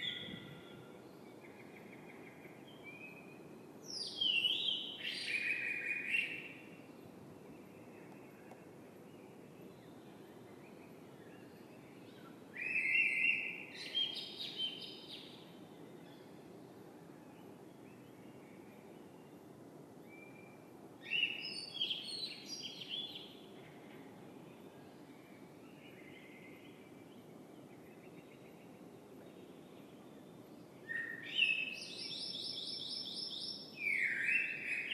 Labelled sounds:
Chinese Blackbird (Turdus mandarinus)